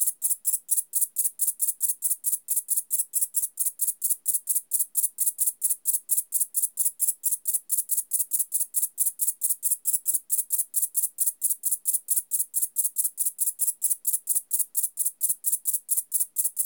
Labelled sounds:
Liara magna
- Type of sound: calling song